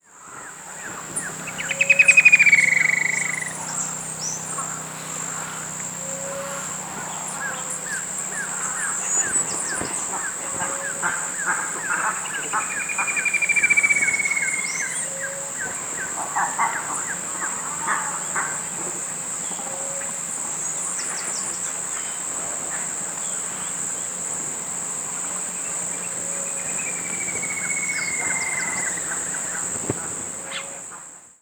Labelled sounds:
Straight-billed Woodcreeper (Dendroplex picus)
- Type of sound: song
- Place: Finca La Bretaña, Vereda Guaracuara, San Luis de Palenque, Casanare, Colombia
- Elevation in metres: 190
- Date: 2012-07-12 17:30
- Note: Bosque de Galeria.Reference:OHMJPLDB1250